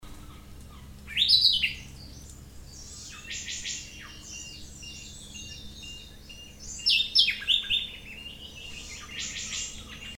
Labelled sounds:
White-winged Robin (Peneothello sigillata)
- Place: Kumul Lodge, Enga province, Papua New Guinea
- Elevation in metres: 2800
- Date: 2019-07-27 05:30
- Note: Recorded with Wildlife Acoustics SM4 positioned about 1m above ground at edge of forest. Recorded as 16bit 48Khz wav file and converted to variable bit MP3 for upload. Sound level normalized to -3dB and low frequency noise reduced